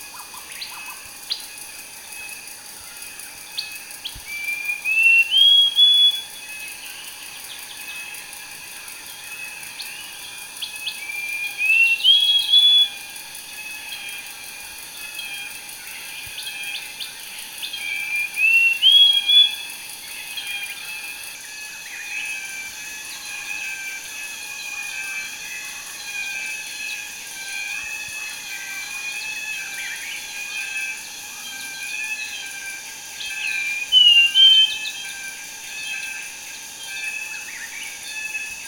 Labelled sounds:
Scaly-crowned Babbler (Malacopteron cinereum)